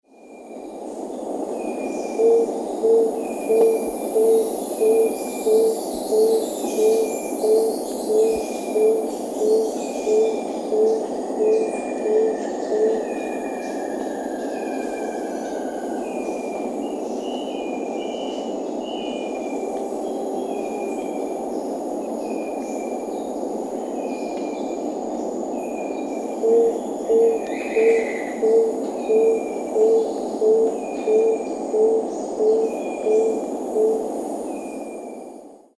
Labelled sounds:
Five-colored Barbet (Capito quinticolor)
- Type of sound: song
- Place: Esmeraldas: Playa de Oro, foothill zone ca. 7 km E of village, Río Santiago, Ecuador
- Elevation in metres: 300
- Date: 1997-08-16